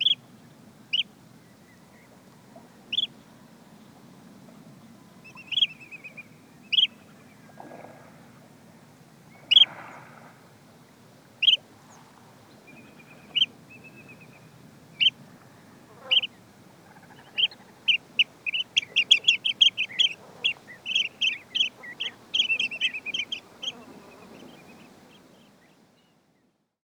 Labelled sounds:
Lesser Sand Plover (Charadrius mongolus)